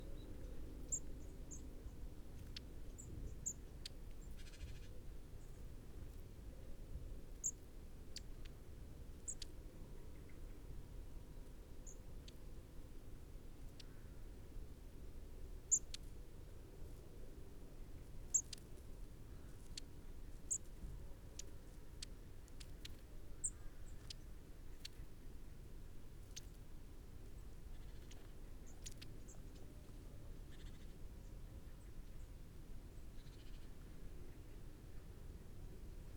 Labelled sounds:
Long-tailed Tit (Aegithalos caudatus)
- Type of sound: call
- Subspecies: rosaceus
- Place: Ryedale District, (near Helperthorpe), North Yorkshire, England, United Kingdom
- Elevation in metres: 80
- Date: 2021-01-30 09:31